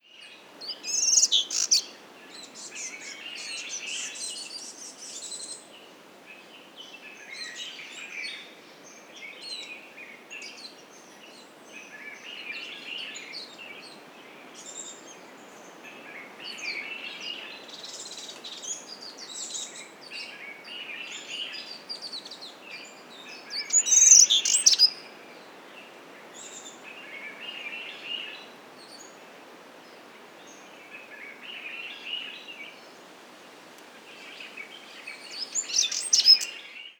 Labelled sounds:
Reunion Stonechat (Saxicola tectes)
- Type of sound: song
- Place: Forêt de Mare Longue, Saint-Philippe, Reunion Island, France
- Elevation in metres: 60
- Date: 2017-09-27 15:05